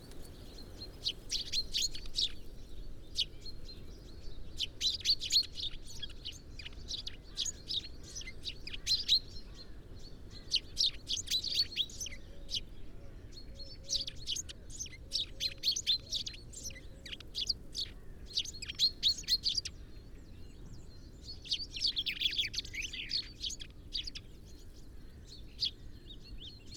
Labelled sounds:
Eurasian Tree Sparrow (Passer montanus)
- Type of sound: call